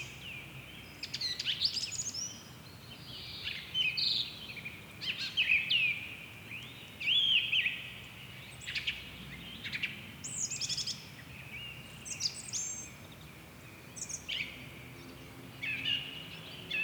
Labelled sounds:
Song Thrush (Turdus philomelos)
- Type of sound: song